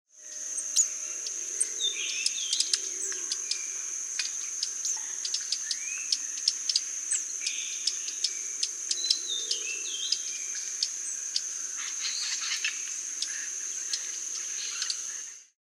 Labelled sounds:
Andaman Flowerpecker (Dicaeum virescens)
- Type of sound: call
- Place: Kalatang, South Andaman County, Andaman and Nicobar Islands, India
- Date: 2017-04-22 16:30